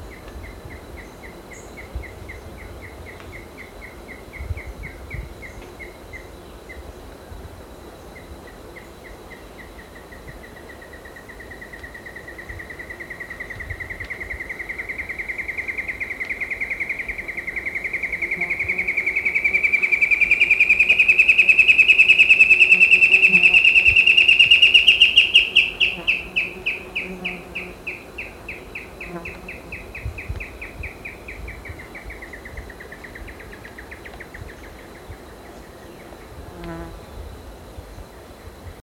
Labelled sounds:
Tyrannine Woodcreeper (Dendrocincla tyrannina)
- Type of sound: song